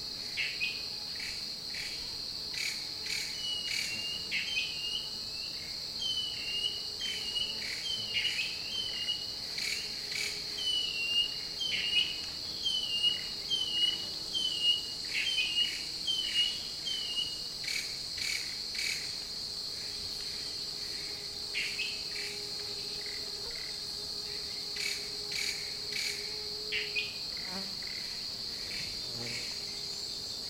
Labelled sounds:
Cinereous Mourner (Laniocera hypopyrra)